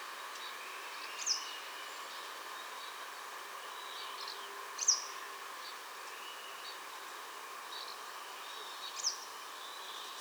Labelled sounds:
Western Yellow Wagtail (Motacilla flava)
- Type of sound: flight call, nocturnal flight call
- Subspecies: flava
- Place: Premià de Mar, Spain
- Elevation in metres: 0
- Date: 2023-05-17 06:30
- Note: I seems to me Motacilla flava flava.... Do you agree? thanks